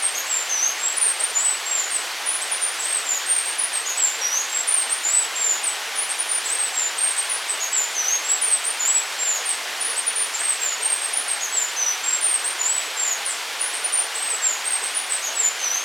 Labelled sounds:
Olive Finch (Arremon castaneiceps)
- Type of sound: song